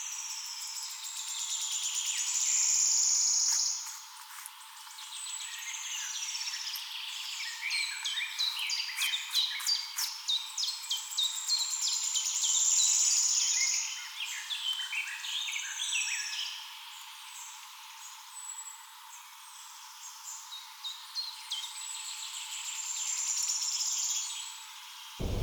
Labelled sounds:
Wood Warbler (Phylloscopus sibilatrix)